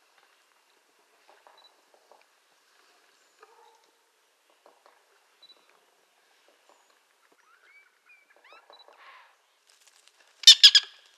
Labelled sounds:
Eared Quetzal (Euptilotis neoxenus)
- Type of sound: call